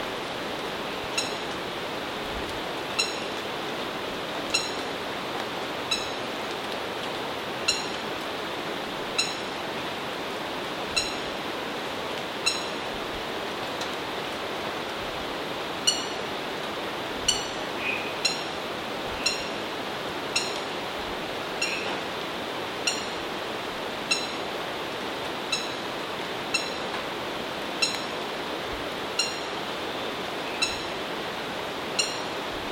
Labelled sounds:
Fire-tufted Barbet (Psilopogon pyrolophus)
- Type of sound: call
- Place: Gede Pangrango National Park, West Java Province, Java, Indonesia
- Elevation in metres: 1700
- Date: 2015-05-09 18:00
- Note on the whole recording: Introduced species (birds from Taman Safari Cisarua?). Several records in this area. Call, sometimes used as an introduction to the song. Probably the same bird in XC241033